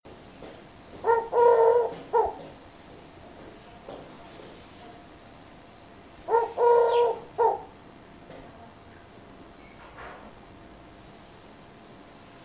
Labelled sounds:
Eurasian Collared Dove (Streptopelia decaocto)
- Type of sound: song
- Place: San Michele e Grato, Carmagnola (Turin), Italy
- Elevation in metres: 240
- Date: 2017-08-26 15:30